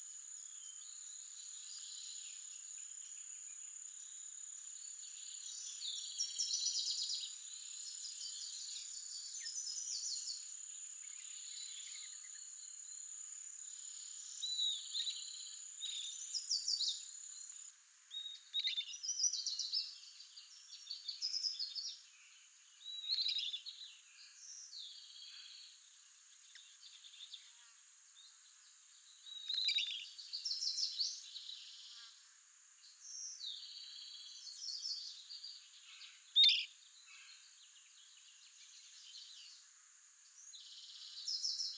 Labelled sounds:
Northern Beardless Tyrannulet (Camptostoma imberbe)